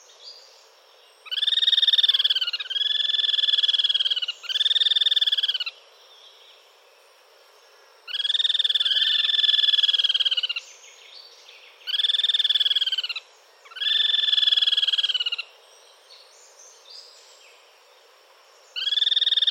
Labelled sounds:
Cinnamon-banded Kingfisher (Todiramphus australasia)
- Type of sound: song
- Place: Camplong Forest Patch, West Timor, Indonesia
- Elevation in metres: 240
- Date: 2017-06-21 07:00